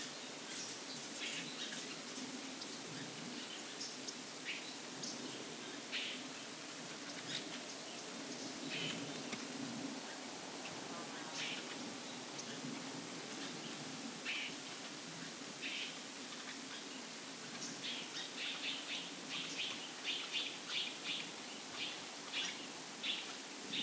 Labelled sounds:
Bewick's Wren (Thryomanes bewickii)
- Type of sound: call